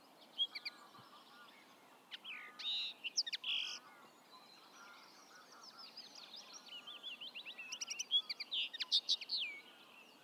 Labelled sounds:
Common Linnet (Linaria cannabina)
- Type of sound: song
- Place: Askö, Västerås, Sweden
- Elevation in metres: 10
- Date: 2015-04-28 06:13
- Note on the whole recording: Song from a bird in the top of a small spruce in an overgrown field. A lot of other birds in the background. A cold, sunny morning. Traffic noise has been filtered